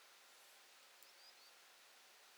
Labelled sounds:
Common Sandpiper (Actitis hypoleucos)
- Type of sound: nocturnal flight call
- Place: Hov, Uppsala, Uppsala län, Sweden
- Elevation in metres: 30
- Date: 2020-08-18 02:04